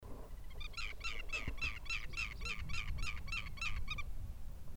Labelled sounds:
Andean Lapwing (Vanellus resplendens)
- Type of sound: call
- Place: A 4 km al SW de Abra Pampa, Jujuy, Argentina
- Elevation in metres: 3500
- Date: 2012-02-13 10:00